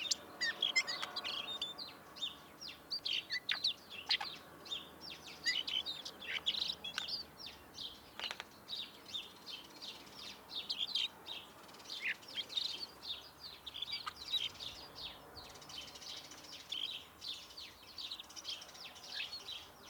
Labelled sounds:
Alpine Accentor (Prunella collaris)
- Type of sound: subsong